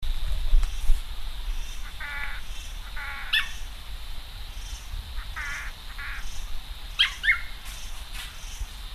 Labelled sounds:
Blue Manakin (Chiroxiphia caudata)
- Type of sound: call
- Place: Parque Municipal da Lagoa do Peri, Florianópolis, Santa Catarina, Brazil
- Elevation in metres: 30
- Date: 2010-03-12